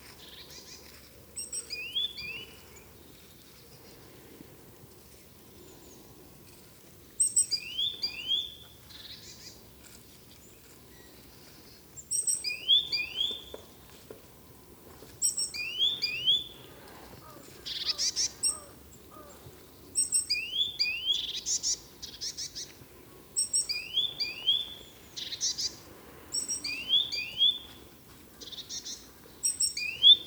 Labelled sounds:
Great Tit (Parus major)
- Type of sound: song